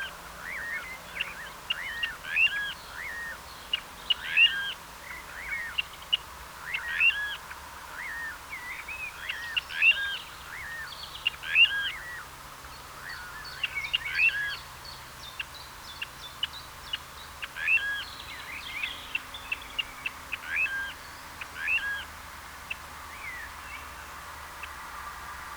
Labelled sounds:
Little Ringed Plover (Charadrius dubius)
- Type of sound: call